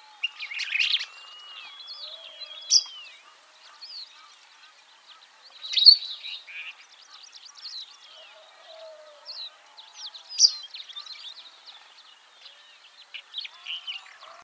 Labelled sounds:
Cape Wagtail (Motacilla capensis)
- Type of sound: call